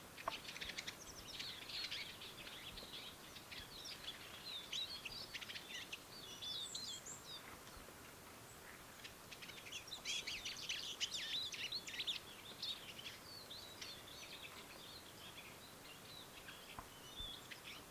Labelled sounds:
Eurasian Siskin (Spinus spinus)
- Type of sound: call